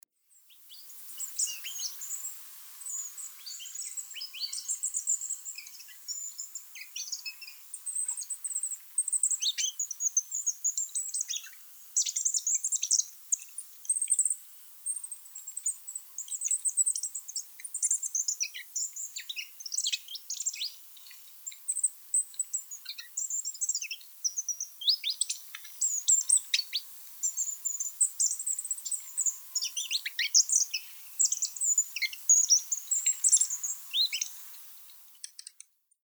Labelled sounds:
Goldcrest (Regulus regulus)
- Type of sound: song, subsong
- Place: Hosbjor, Ringsaker, County of Hedmark, Norway
- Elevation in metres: 150
- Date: 2013-08-17 14:30